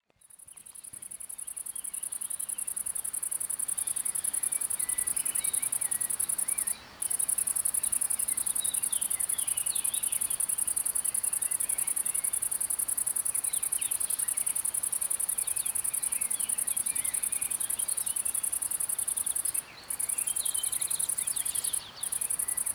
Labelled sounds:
Great Green Bush-cricket (Tettigonia viridissima)
- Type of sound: calling song
- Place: Bellante, Province of Teramo, Abruzzo, Italy
- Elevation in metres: 90
- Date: 2023-06-12 19:00